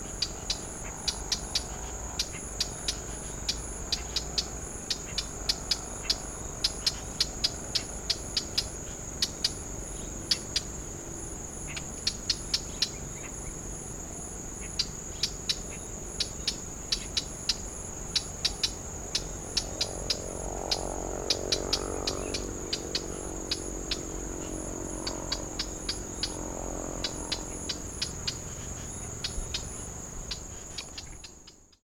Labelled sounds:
Thick-billed Warbler (Arundinax aedon)
- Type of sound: call